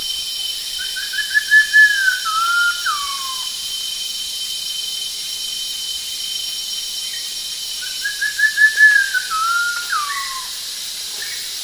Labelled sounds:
Black-throated Wren-Babbler (Turdinus atrigularis)
- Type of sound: call, song
- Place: Borneo Rainforest Lodge, Danum Valley, Sabah, Borneo, Malaysia
- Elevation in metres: 170
- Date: 2015-04-17 10:30